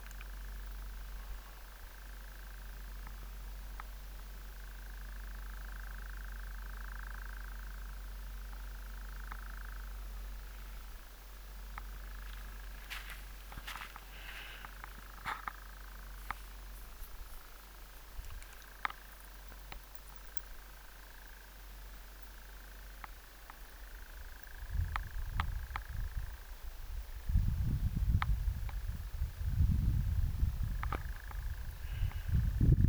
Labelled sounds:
Rufous-cheeked Nightjar (Caprimulgus rufigena)
- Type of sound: call